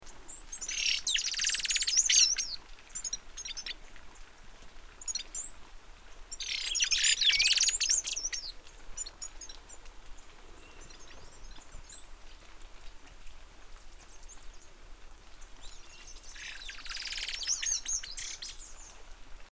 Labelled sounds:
Apurimac Brushfinch (Atlapetes forbesi)
- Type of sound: call
- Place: Bosque Ampay, Apurimac, Peru
- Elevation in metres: 3500
- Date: 2011-03-26 10:30